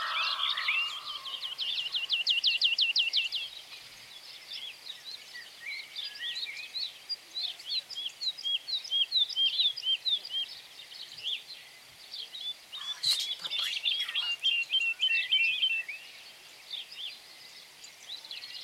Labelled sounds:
Woodlark (Lullula arborea)
- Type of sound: song